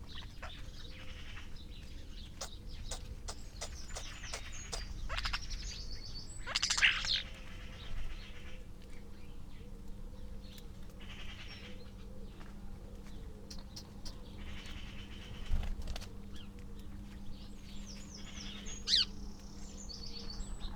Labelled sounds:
Common Starling (Sturnus vulgaris)